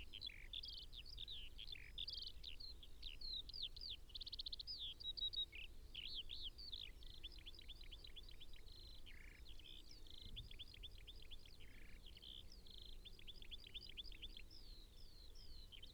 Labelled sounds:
Eurasian Skylark (Alauda arvensis)
- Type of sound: song